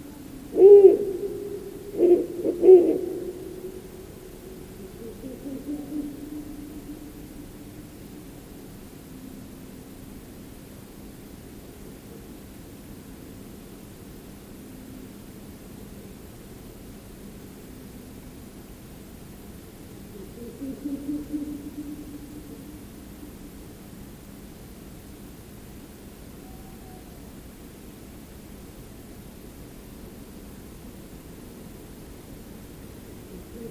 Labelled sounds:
Ural Owl (Strix uralensis)
- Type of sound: song